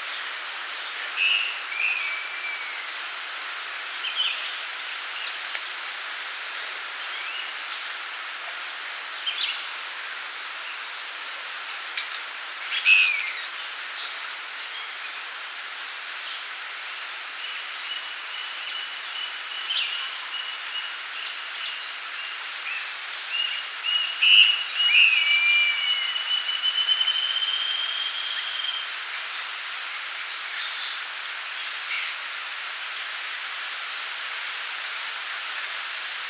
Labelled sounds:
Venezuelan Flycatcher (Myiarchus venezuelensis)
- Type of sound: call